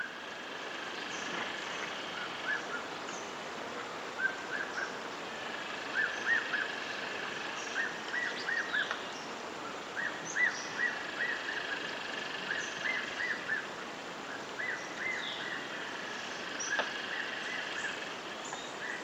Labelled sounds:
Ornate Hawk-Eagle (Spizaetus ornatus)
- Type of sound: flight call
- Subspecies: ornatus
- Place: Rio Bigal Biological Reserve, Orellana, Ecuador
- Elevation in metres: 950
- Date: 2014-03-31 10:30
- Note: Flying over primary forest